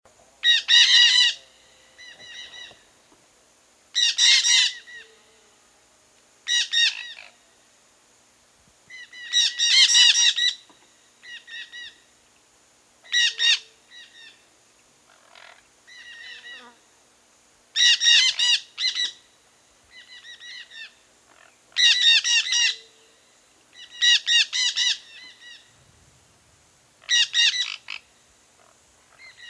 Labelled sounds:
Jandaya Parakeet (Aratinga jandaya)
- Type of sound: call, flight call
- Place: Wanderlândia, Tocantins, Brazil
- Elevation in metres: 450
- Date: 2004-05-06 15:40
- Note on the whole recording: DCB 475-6